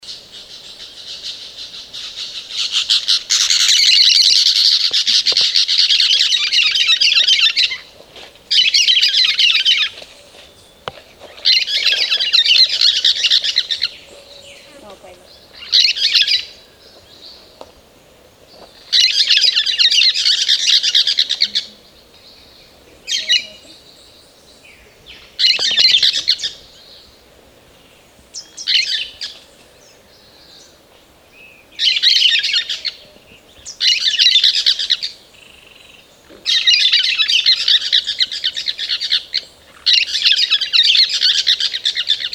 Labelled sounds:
Orange-chinned Parakeet (Brotogeris jugularis)
- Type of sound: call
- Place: Predio San Miguel - Elías, Huila, Colombia
- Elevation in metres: 1300
- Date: 2022-01-08 08:00